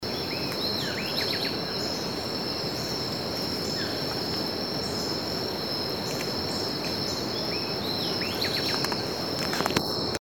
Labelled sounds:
Rufous-breasted Wren (Pheugopedius rutilus)
- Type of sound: song
- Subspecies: hypospodius
- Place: Vereda Agualinda, Mesetas, Meta, Colombia
- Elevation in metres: 950
- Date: 2023-05-13 06:09
- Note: Grabado con tascam, pulido de ruido en audition